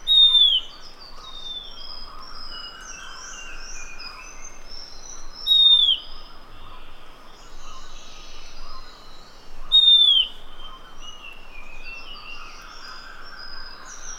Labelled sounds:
Long-billed Wren-Babbler (Napothera malacoptila)
- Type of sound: call